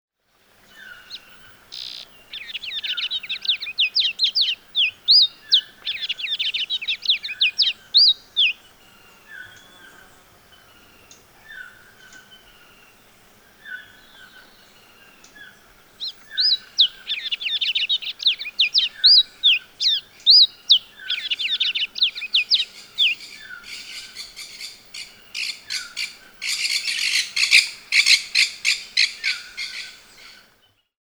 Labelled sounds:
Chestnut-bellied Seedeater (Sporophila castaneiventris)
- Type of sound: song
- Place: Wildsumaco, 5km NW Guagua Sumaco, Napo, Ecuador
- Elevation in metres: 1450
- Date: 2011-02-09 12:10